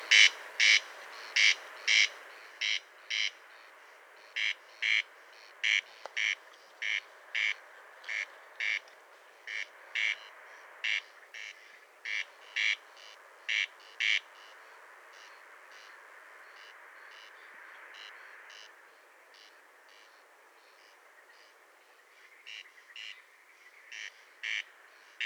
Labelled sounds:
Corn Crake (Crex crex)
- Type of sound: song
- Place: Tiercé, Maine-et-Loire, Pays de la Loire, France
- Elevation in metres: 20
- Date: 2019-05-25 02:00